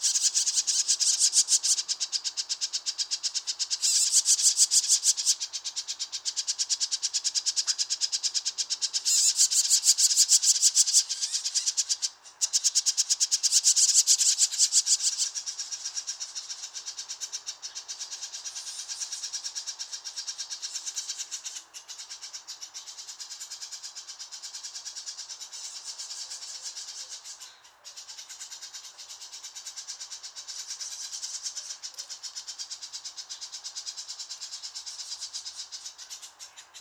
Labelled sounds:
House Wren (Troglodytes aedon)
- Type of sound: alarm call